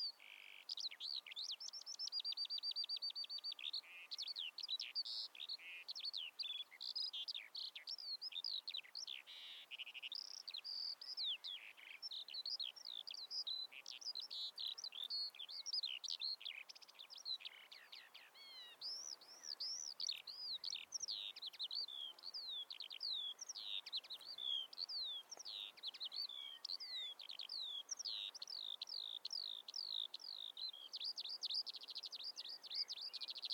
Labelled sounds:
Eurasian Skylark (Alauda arvensis)
- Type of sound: song